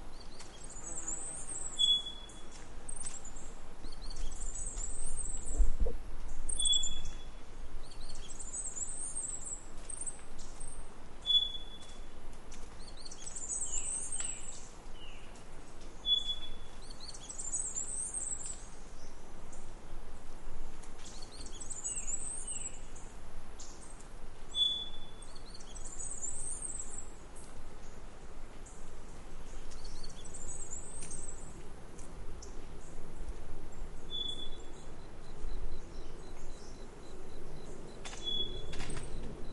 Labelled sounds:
Black-collared Jay (Cyanolyca armillata)
- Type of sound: call